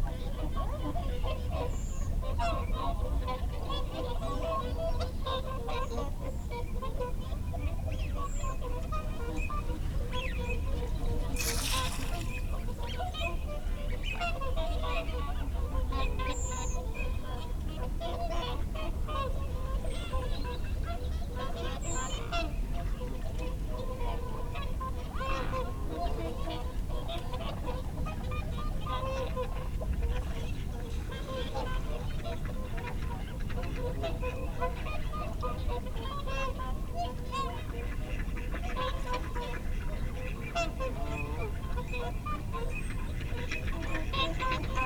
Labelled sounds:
Whooper Swan (Cygnus cygnus)